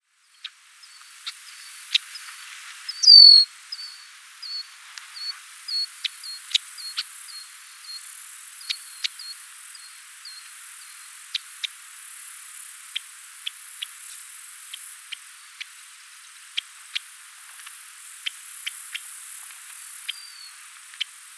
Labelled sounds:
Red-winged Blackbird (Agelaius phoeniceus)
- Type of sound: call
- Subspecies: arctolegus
- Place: Sheyenne National Grassland - Brown Ranch, Ransom County, North Dakota, United States
- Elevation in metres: 320
- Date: 2018-07-23 14:30